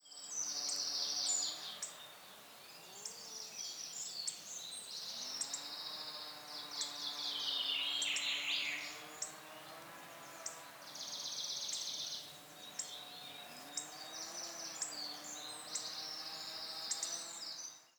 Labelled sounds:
Hawfinch (Coccothraustes coccothraustes)
- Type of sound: call
- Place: Vaour, Tarn, Occitanie, France
- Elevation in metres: 440
- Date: 2017-03-11 11:30